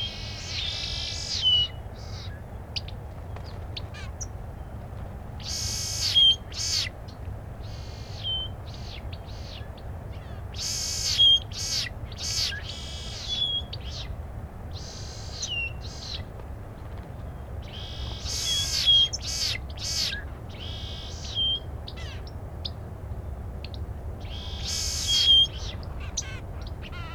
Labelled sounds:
Mourning Sierra Finch (Rhopospina fruticeti)
- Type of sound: song